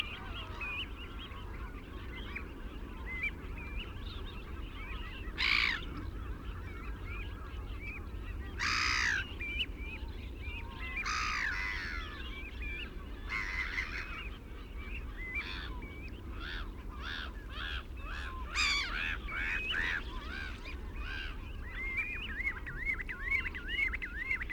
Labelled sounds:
Black-headed Gull (Chroicocephalus ridibundus)
- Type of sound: call
- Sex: female, male
- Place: Suffolk Coastal District (near Gedgrave), Suffolk, England, United Kingdom
- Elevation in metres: 0
- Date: 2000-08-21 07:12
- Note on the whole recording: Black-headed gull calls soundscape ... not filtered ... parabolic ... recorded near to gull colony ... time edited